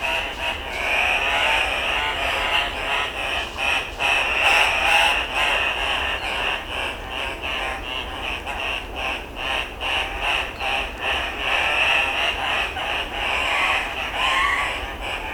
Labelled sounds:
Andean Cock-of-the-rock (Rupicola peruvianus)